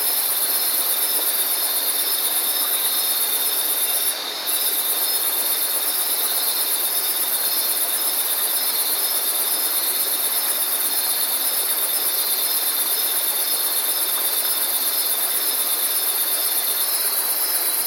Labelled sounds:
Band-bellied Owl (Pulsatrix melanota)
- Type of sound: song